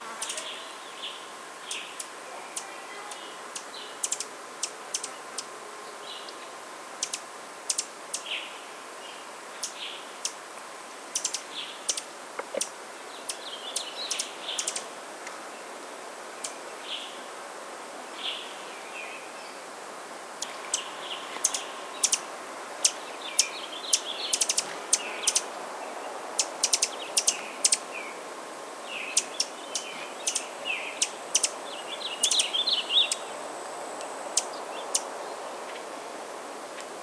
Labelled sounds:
White-eared Hummingbird (Basilinna leucotis)
- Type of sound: call
- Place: Mesa del Campanero, Sonora, Mexico
- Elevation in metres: 2100
- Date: 2015-08-14 10:30